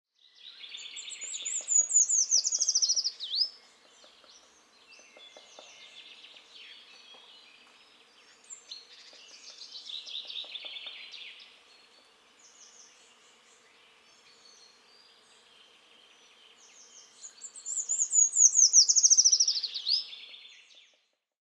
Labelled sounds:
Eurasian Treecreeper (Certhia familiaris)
- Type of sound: song
- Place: Kvasovo, Berehivs'kyi district, Zakarpattia Oblast, Ukraine
- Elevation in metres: 120
- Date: 2023-04-29 14:20